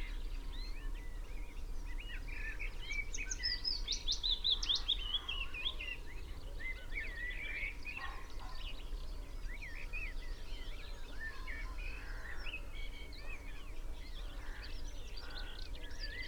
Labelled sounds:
Willow Warbler (Phylloscopus trochilus)
- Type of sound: song